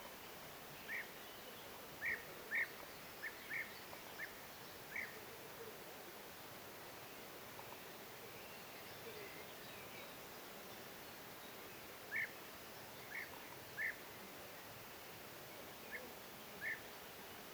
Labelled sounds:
European Bee-eater (Merops apiaster)
- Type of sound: flight call
- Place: Gmina Wąsosz (near Wąsosz), górowski, Województwo dolnośląskie, Poland
- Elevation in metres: 90
- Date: 2021-06-06 14:00
- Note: Comments: Location and the time of day not precise to protect the locality of the birds. Recording modifications: No edits. Recorded using Olympus LS-P1. Habitat (inc. vegetation and level): Meadow. Behaviour: Flying. Sex (with ID cues): None. Weather and other conditions: Sunny with little wind. Comments on other birds: None